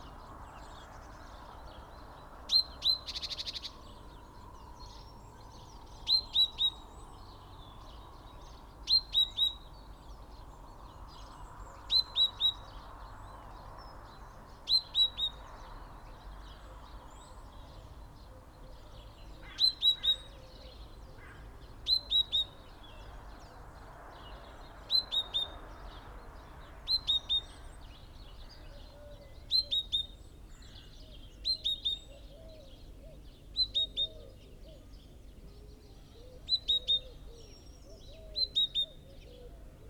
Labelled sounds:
Great Tit (Parus major)
- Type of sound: call
- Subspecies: newtoni
- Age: adult
- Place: Ryedale District, (near Helperthorpe), North Yorkshire, England, United Kingdom
- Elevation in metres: 80
- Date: 2021-01-24 08:45
- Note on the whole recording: Great tit call ... dpa 4060s clipped to twigs to Zoom H5 ... not edited ... background noise